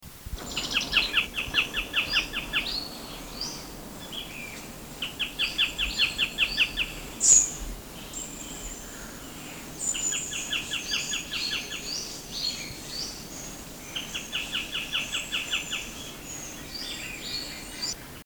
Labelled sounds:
Ochre-flanked Tapaculo (Eugralla paradoxa)
- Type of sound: song
- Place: Puyehue National Park, about 10 km from Argentine border, Chile
- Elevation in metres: 1100
- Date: 2003-01-28
- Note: Previously published on AVoCet as AV7906. Certainty: 100%. ID determined by: not specifically indicated; recordist normally sees birds recorded and indicates if any question; matches other knowns. GPS: estimate from Google Earth. Habitat: dense bamboo. digitized from cassette